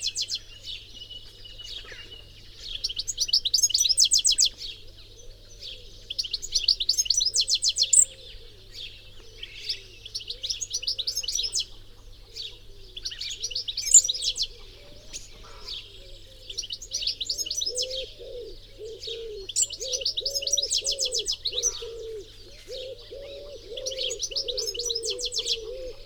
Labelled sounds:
European Goldfinch (Carduelis carduelis)
- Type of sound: song